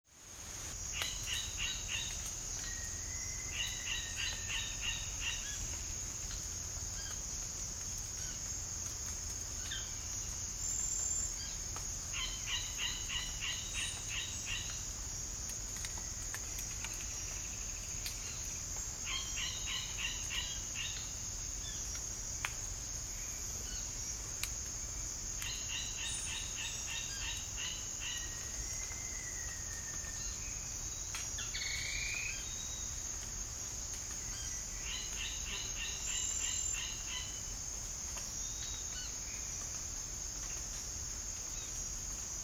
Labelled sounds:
Sulphur-bellied Tyrant-Manakin (Neopelma sulphureiventer)
- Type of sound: call
- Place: Centro de Investigación y Conservación de Río Los Amigos (CICRA), Peru
- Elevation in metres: 260
- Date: 2018-07-18 15:30